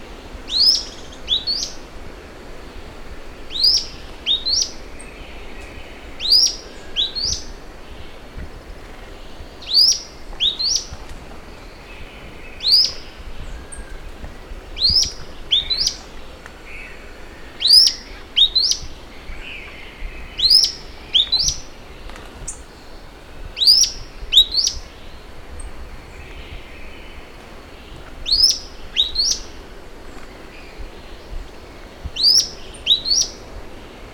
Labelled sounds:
Grey-bellied Spinetail (Synallaxis cinerascens)
- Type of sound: song
- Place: Campos do Jordão, São Paulo, Brazil
- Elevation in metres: 1400
- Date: 2016-12-31 07:00